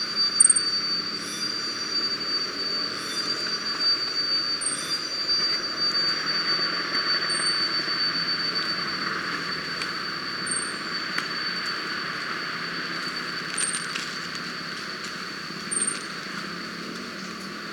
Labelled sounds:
Bornean Stubtail (Urosphena whiteheadi)